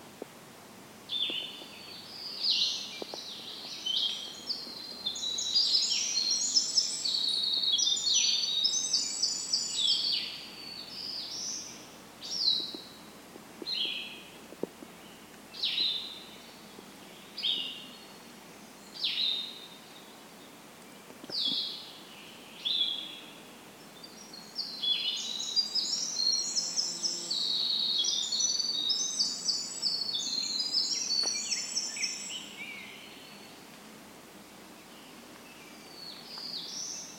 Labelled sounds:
Winter Wren (Troglodytes hiemalis)
- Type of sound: song